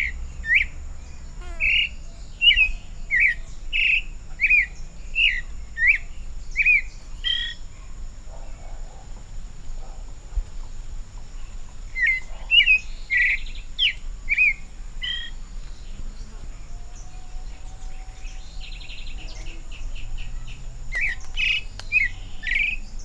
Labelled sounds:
Creamy-bellied Thrush (Turdus amaurochalinus)
- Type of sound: song